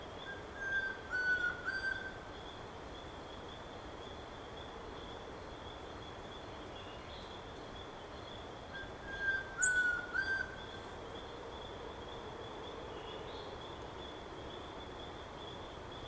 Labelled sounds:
Chestnut-crowned Antpitta (Grallaria ruficapilla)
- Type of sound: song
- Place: Otun Quimbaya, Pereira, Risaralda, Colombia
- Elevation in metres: 1946
- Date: 2011-02-14 09:22